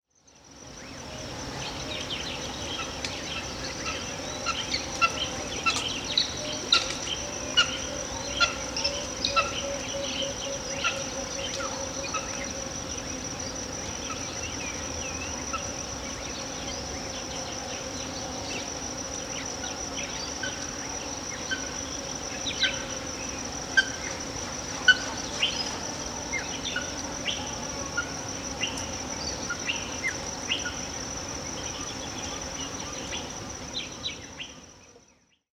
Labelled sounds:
Hamerkop (Scopus umbretta)
- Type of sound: call
- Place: Kafue National Park, Zambia
- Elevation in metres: 1100
- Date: 2023-08-27 08:30